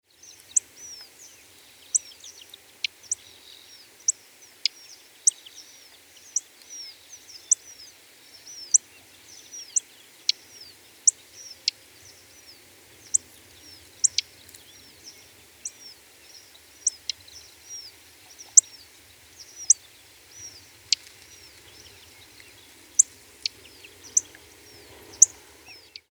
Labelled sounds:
Dusky Warbler (Phylloscopus fuscatus)
- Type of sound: call
- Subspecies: fuscatus
- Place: Beringovsky Coast, Anadyrsky District, Chukotskiy, Russian Federation
- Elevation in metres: 20
- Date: 2019-07-01 09:30
- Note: The deep "dack" call in the recording. The sharper high-pitched "zip" call is from Little Bunting. On breeding location